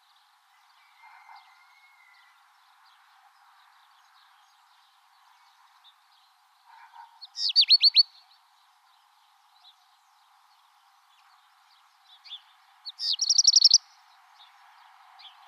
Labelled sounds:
Black Redstart (Phoenicurus ochruros)